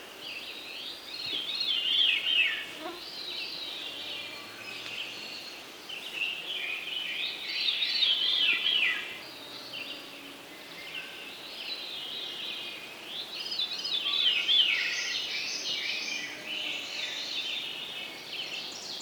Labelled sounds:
Veery (Catharus fuscescens)
- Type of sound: song